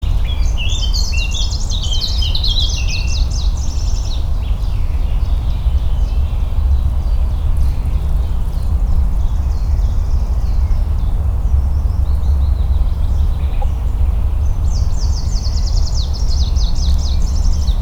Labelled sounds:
Greenish Warbler (Phylloscopus trochiloides)
- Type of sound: song
- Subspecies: viridanus
- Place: Cheboksary, gorod Cheboksary, Республика Чувашская - Чувашия, Russian Federation
- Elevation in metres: 190
- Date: 2016-05-14 08:30